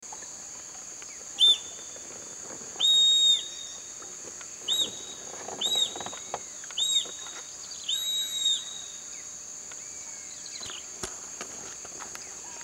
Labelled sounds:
Jerdon's Baza (Aviceda jerdoni)
- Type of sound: call
- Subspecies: borneensis
- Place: Sukau, Lower Kinabatangan River, Sabah, Borneo, Malaysia
- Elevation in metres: 10
- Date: 2001-09-19 18:30
- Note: Calling near dusk from riverside tree